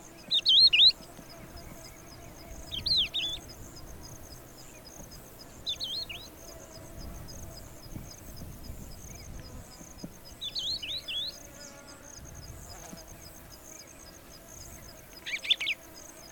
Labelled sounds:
Crested Lark (Galerida cristata)
- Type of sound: song
- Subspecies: senegallensis
- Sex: male
- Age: adult
- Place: Kataba1 (near Guirio), Bignona, Région de Ziguinchor, Senegal
- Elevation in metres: 0
- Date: 2023-12-11 10:00
- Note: Song placed from de ground and in flight. +6dB